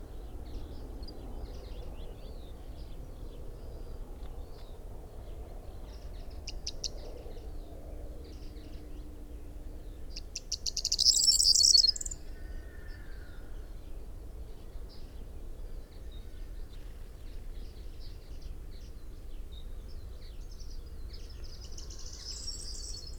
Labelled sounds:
Corn Bunting (Emberiza calandra)
- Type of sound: song